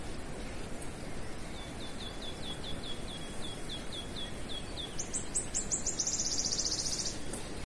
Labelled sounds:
Wood Warbler (Phylloscopus sibilatrix)
- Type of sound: call, song
- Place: Gabardito (Echo), Spain
- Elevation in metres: 1500
- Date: 2022-05-22 12:00